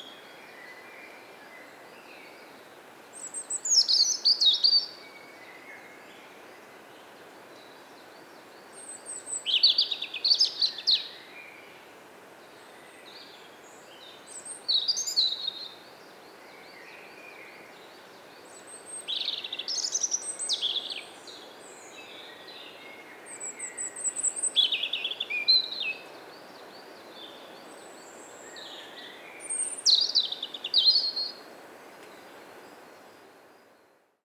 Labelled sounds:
European Robin (Erithacus rubecula)
- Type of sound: song